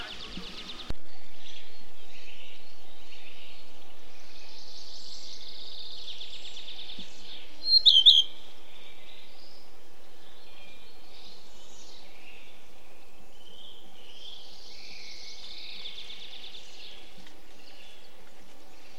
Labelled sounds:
Common Redstart (Phoenicurus phoenicurus)
- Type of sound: imitation, song
- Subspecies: phoenicurus
- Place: Gmina Hajnówka (near Hajnówka), hajnowski, podlaskie, Poland
- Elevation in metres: 170
- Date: 1992-05-27 18:00
- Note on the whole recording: Habitat : village, wasteland at the edge of the forest. Recorded with DAT SONY TCD10 and Telinga parabolic reflector. Additionnal background species : Probably House Martin and Fieldfare. Imitations : Short-toed Treecreeper song 0:52 and 1:36. Nuthatch 1:17. Willow Warbler 2:25. Publication (mimicry of Short-toed Treecreeper) : COMOLET-TIRMAN, J. (1995). - Does the Redstart (Phoenicurus phoenicurus) mimic bird species heard during migration ? Bioacoustics Volume 6, pages 73-79